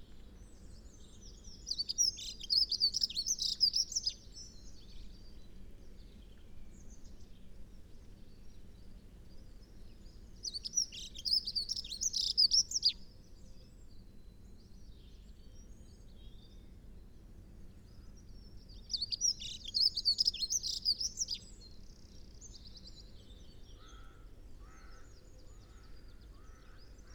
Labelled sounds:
Dunnock (Prunella modularis)
- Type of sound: song